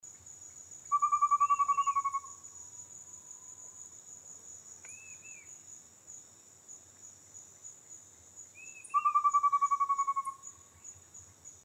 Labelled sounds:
Amazonian Pygmy Owl (Glaucidium hardyi)
- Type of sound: song
- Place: Ferreira Gomes, Amapá, Brazil
- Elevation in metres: 70
- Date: 2017-06-17 17:30